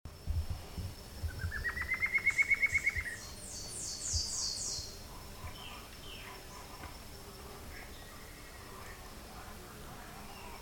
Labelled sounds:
Rusty-breasted Antpitta (Grallaricula ferrugineipectus)
- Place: Vereda Los Bohíos, Hacienda Tintiná, Cuenca río Tapias, Guadual y borde de cañada, Colombia
- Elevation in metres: 830
- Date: 2002-03-02